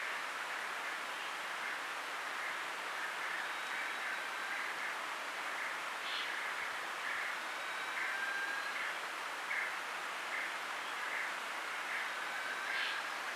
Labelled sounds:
Tawny-breasted Tinamou (Nothocercus julius)
- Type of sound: Song